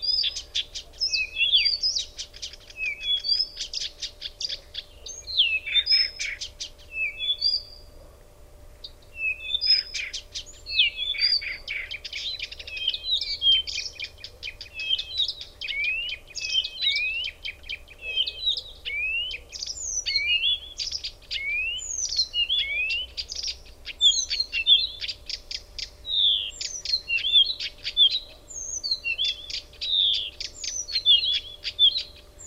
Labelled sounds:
Blyth's Reed Warbler (Acrocephalus dumetorum)